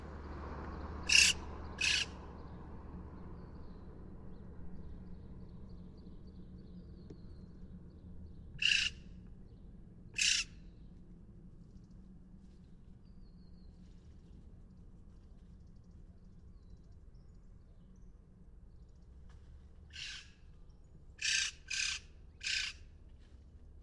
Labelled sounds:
Black-throated Magpie-Jay (Calocitta colliei)
- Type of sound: call
- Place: Escuinapa Municipality, Sinaloa, Mexico
- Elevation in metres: 220
- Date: 2020-06-18 10:30
- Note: from the highway bank